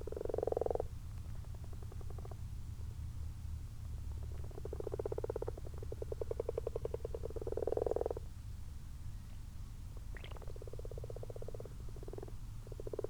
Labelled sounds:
Common Frog (Rana temporaria)
- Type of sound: advertisement call